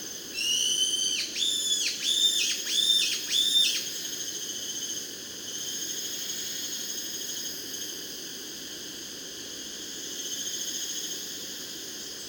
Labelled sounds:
Brown-eared Bulbul (Hypsipetes amaurotis)
- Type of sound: call
- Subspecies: nagamichii
- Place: Orchid Island, Taiwan
- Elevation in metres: 60
- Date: 2020-04-19 17:00